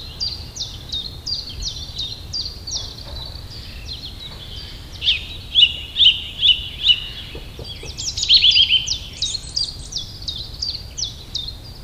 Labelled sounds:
Song Thrush (Turdus philomelos)
- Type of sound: song